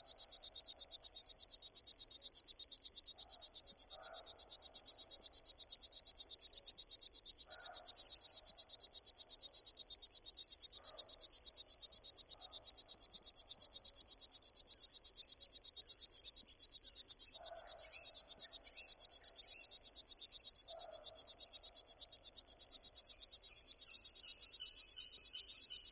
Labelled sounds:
River Warbler (Locustella fluviatilis)
- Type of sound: song